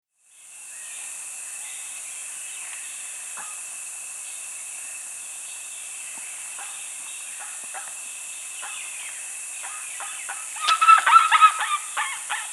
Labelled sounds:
Crested Guan (Penelope purpurascens)
- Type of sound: call
- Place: La Selva biological station, Heredia, Costa Rica
- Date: 2010-03-14 08:55
- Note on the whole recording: (Background: Fasciated Antshrike)